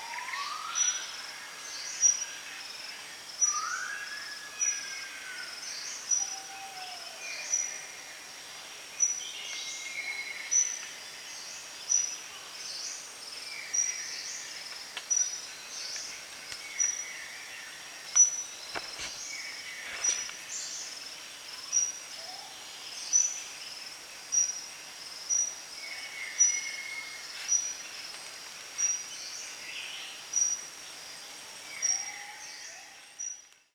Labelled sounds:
Pale-legged Leaf Warbler (Phylloscopus tenellipes)
- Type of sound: call